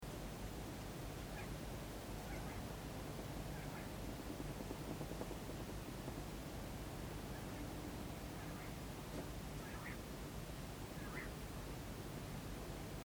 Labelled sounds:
Common Quail (Coturnix coturnix)
- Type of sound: call, flight call, nocturnal flight call
- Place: Mortel, Mook en Middelaar, Limburg, Netherlands
- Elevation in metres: 20
- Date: 2023-05-02 03:48